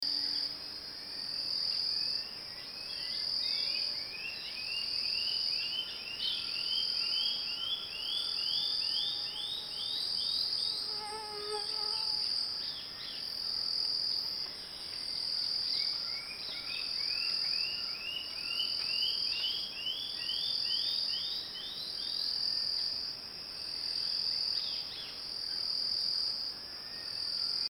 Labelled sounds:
Common Scale-backed Antbird (Willisornis poecilinotus)
- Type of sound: song
- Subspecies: gutturalis
- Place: Carauari, State of Amazonas, Brazil
- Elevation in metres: 90
- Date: 2015-09-02 08:00